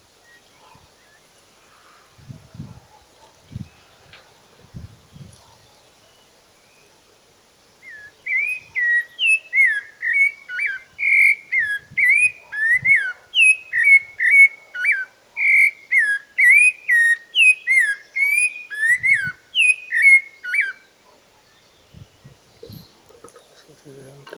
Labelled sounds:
Rufous-bellied Thrush (Turdus rufiventris)
- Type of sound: song